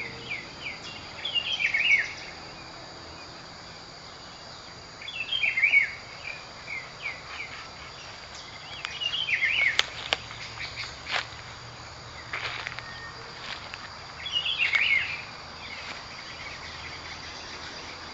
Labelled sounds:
Rufous-browed Peppershrike (Cyclarhis gujanensis)